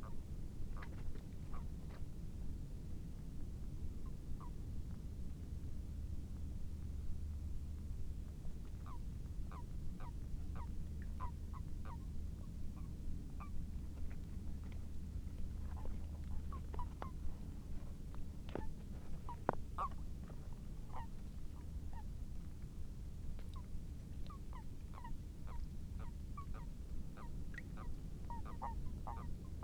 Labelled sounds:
Common Toad (Bufo bufo)
- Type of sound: advertisement call